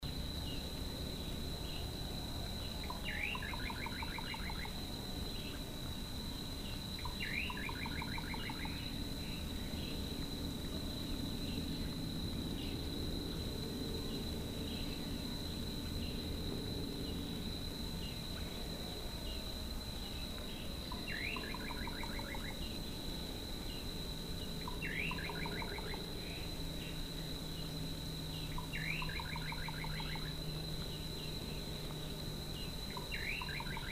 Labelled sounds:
Little Nightjar (Setopagis parvula)
- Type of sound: song
- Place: Salta: Vaqueros, 1400 m, Argentina
- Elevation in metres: 1400
- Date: 2015-10-28 06:06